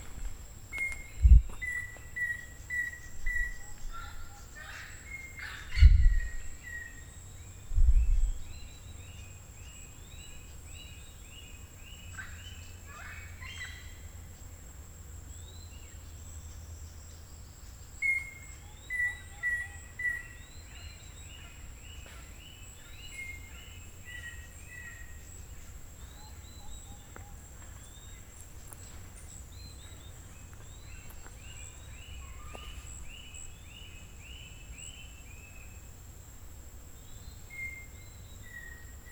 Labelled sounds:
Black-faced Antthrush (Formicarius analis)
- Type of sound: song
- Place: Pipeline Road, Soberania National Park, Panama
- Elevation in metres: 70
- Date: 2017-03-09 06:59
- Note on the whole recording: Two antthrushes calling back and forth. The closer one (the one I watched) was about 6 to 8 m from me during this recording